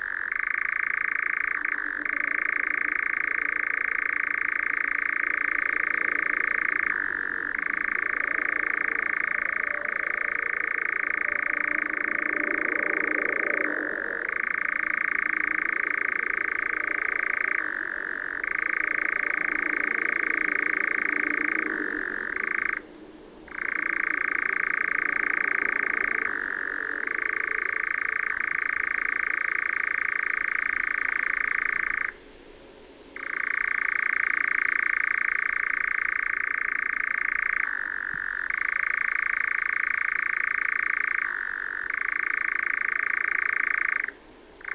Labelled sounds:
European Nightjar (Caprimulgus europaeus)
- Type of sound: song